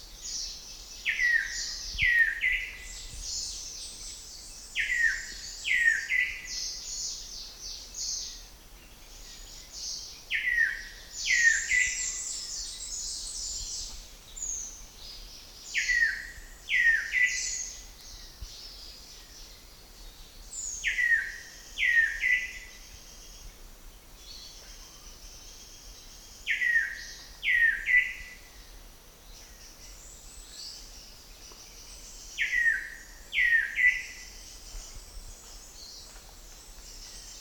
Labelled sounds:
African Emerald Cuckoo (Chrysococcyx cupreus)
- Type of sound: song